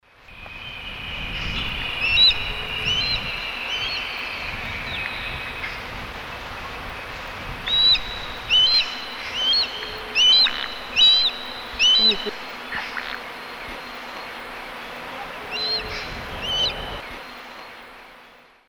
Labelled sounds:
Harris's Hawk (Parabuteo unicinctus)
- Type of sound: call
- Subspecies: harrisi
- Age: juvenile
- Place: Loja: 2 km SW Catamayo (La Toma), Ecuador
- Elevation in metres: 1530
- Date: 1997-09-10